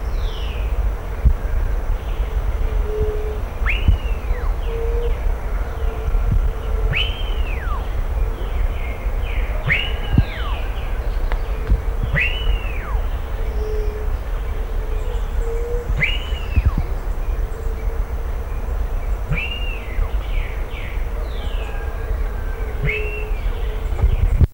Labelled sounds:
Blue-billed Curassow (Crax alberti)
- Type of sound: alarm call